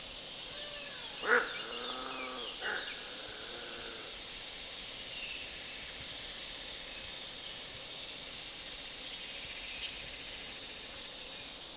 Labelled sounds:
Palm-nut Vulture (Gypohierax angolensis)
- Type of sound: call
- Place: Pemba North, Ngezi Forest edge, Tanzania
- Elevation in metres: 35
- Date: 2021-01-14 06:17